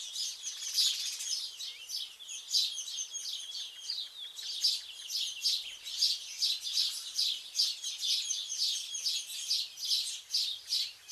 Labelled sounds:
House Sparrow (Passer domesticus)